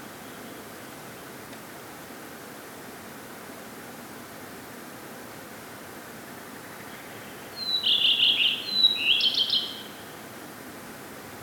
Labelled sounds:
Common Redstart (Phoenicurus phoenicurus)
- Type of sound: song